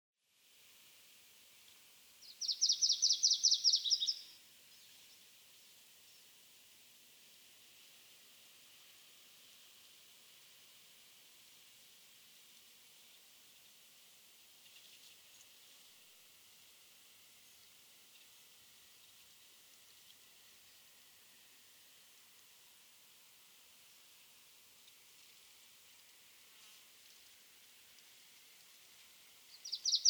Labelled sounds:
Virginia's Warbler (Leiothlypis virginiae)
- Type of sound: song
- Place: Tonto National Forest (near Globe), Gila, Arizona, United States
- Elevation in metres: 1700
- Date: 2013-04-20 17:58